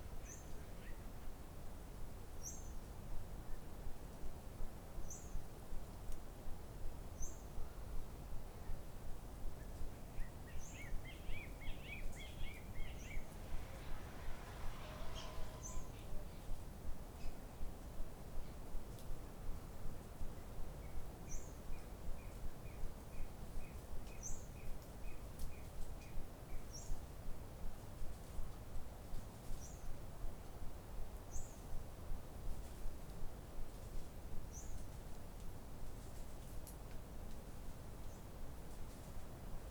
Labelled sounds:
Chatham Snipe (Coenocorypha pusilla)